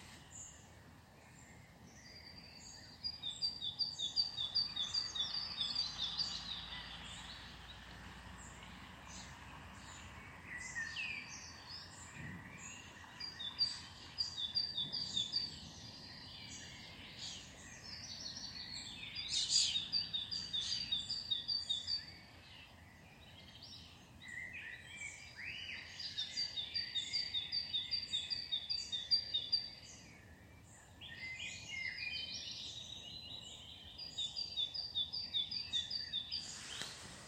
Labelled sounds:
Great Tit (Parus major)
- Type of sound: song